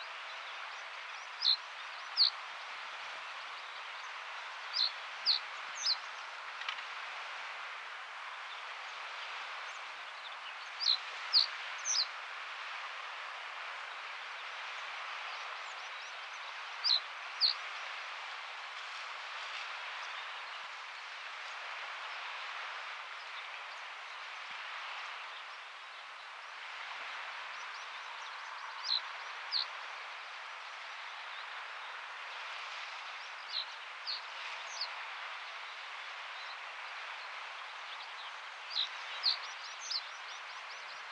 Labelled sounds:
Common Reed Bunting (Emberiza schoeniclus)
- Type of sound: song